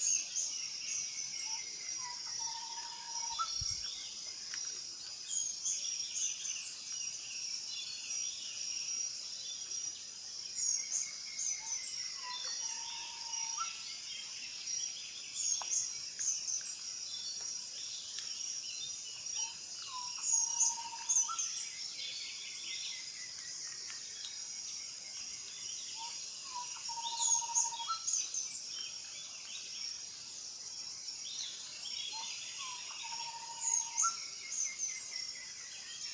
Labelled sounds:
Rufous-and-white Wren (Thryophilus rufalbus)
- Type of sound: song